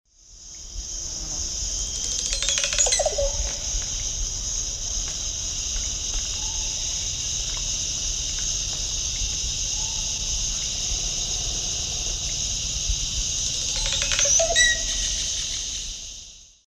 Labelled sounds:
Olive Oropendola (Psarocolius bifasciatus)
- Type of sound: song
- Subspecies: yuracares
- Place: Orellana: 'Maxus' road km 37 (27 km SSE Pompeya), Ecuador
- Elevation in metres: 275